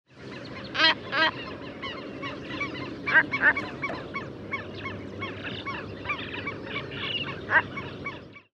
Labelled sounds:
White-faced Ibis (Plegadis chihi)